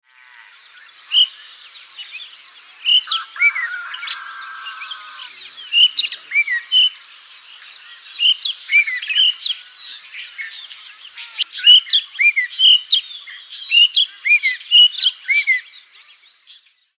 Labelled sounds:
Rufous-necked Laughingthrush (Pterorhinus ruficollis)
- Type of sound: call
- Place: Bhutan Yongkola, Bhutan
- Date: 2003-04-16